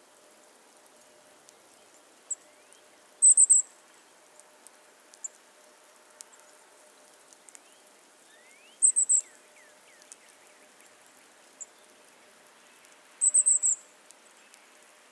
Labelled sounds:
Golden-crowned Kinglet (Regulus satrapa)
- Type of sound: call